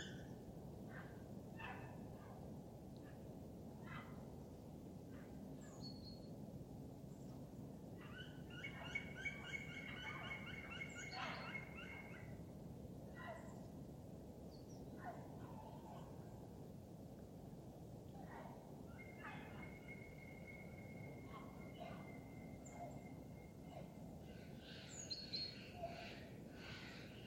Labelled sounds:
Black Woodpecker (Dryocopus martius)
- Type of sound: call